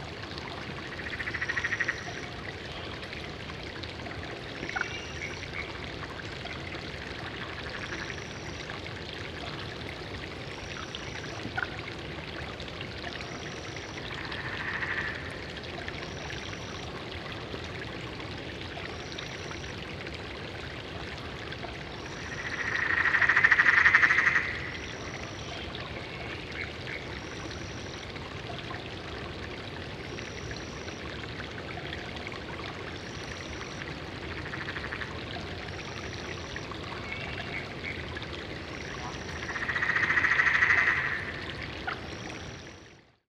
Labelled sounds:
Peron's Tree Frog (Litoria peronii)
- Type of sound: advertisement call